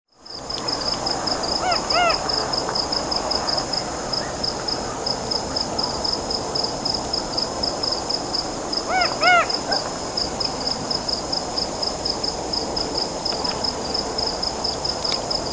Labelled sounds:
Great Horned Owl (Bubo virginianus)
- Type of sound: call
- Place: Finney Lake, Calipatria, Imperial County, California, United States
- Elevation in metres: -50
- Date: 2019-08-03 04:55
- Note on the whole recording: one of at least two present, unknown age